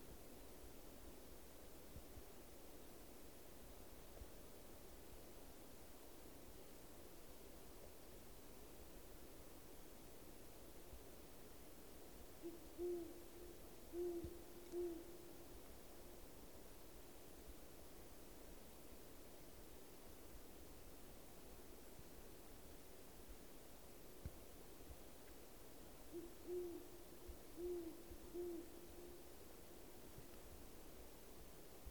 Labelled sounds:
Great Horned Owl (Bubo virginianus)
- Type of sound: song